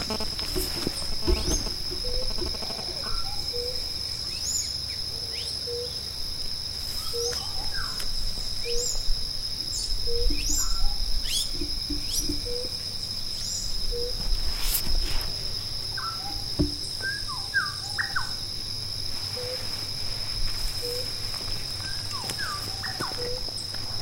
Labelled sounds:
Black-bellied Wren (Pheugopedius fasciatoventris)
- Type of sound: song